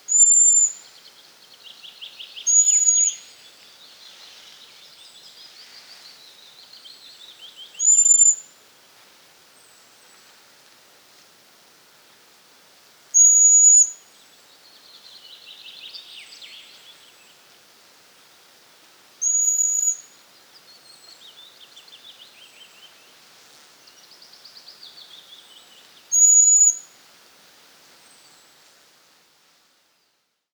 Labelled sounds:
Eurasian Pygmy Owl (Glaucidium passerinum)
- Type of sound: begging call